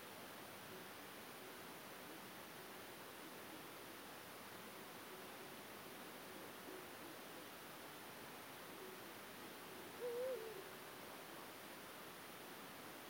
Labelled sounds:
Eurasian Eagle-Owl (Bubo bubo)
- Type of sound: song